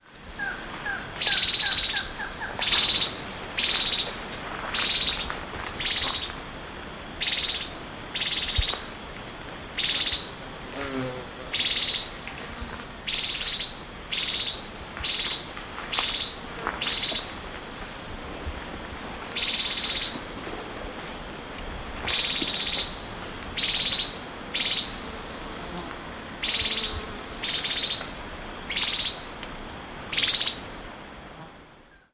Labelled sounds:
Ferruginous-backed Antbird (Myrmoderus ferrugineus)
- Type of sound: call
- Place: Rio Grande forest reserve, Bolívar, Venezuela
- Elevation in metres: 160
- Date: 2014-05-22 00:00